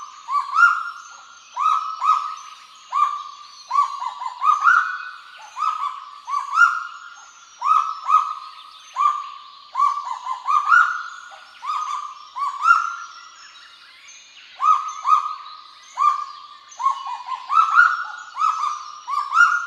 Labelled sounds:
Kagu (Rhynochetos jubatus)
- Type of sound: song